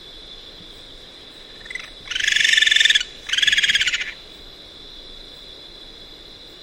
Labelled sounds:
Moluccan Masked Owl (Tyto sororcula)
- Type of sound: call
- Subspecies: cayelii
- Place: Air Buaya, Kabupaten Buru, Maluku, Indonesia
- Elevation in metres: 900
- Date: 2017-08-22 03:00